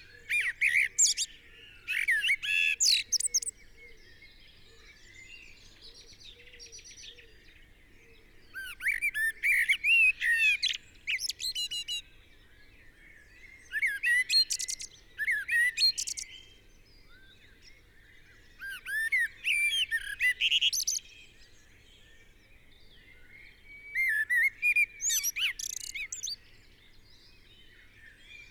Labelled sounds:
Common Blackbird (Turdus merula)
- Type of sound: song